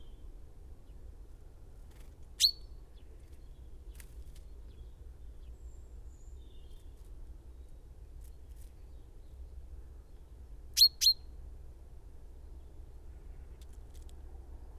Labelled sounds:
Common Chaffinch (Fringilla coelebs)
- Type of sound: call
- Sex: male
- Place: Ryedale (near West Lutton), North Yorkshire, England, United Kingdom
- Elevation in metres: 100
- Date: 2015-02-09 07:33